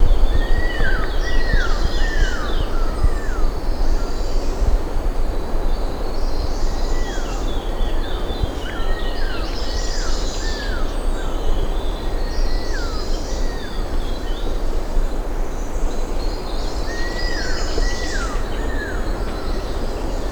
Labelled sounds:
Cuckoo Roller (Leptosomus discolor)
- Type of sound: song
- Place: Bobangira Forest, Madagascar
- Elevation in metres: 3
- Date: 2020-10-28 06:40